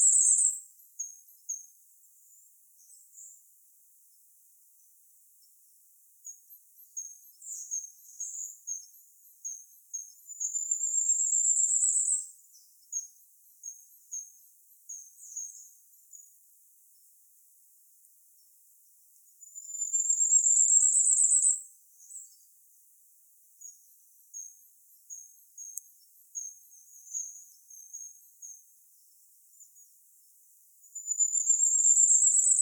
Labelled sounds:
Common Firecrest (Regulus ignicapilla)
- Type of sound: call